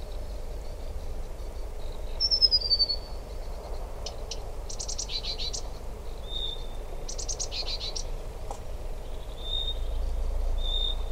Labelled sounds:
Blyth's Reed Warbler (Acrocephalus dumetorum)